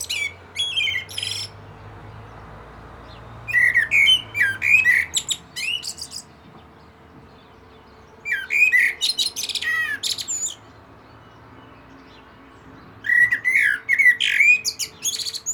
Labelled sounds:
Common Blackbird (Turdus merula)
- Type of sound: song